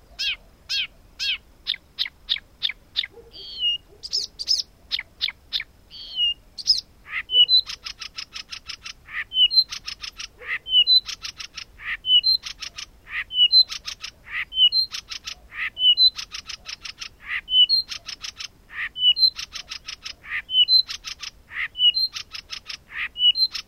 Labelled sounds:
Blyth's Reed Warbler (Acrocephalus dumetorum)
- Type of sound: song